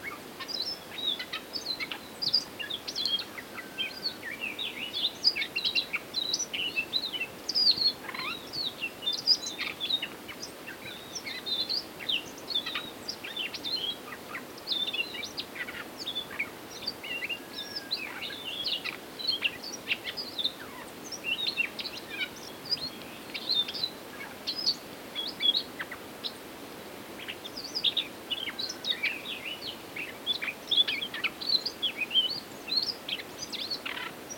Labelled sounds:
Siberian Rubythroat (Calliope calliope)
- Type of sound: subsong
- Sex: male
- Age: adult
- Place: Luzon; Mt. Polis, Philippines
- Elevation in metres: 1900
- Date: 1985-03-03 06:30
- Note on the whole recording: One male close to ground, in dense grasses on steep bank of road at the top of the pass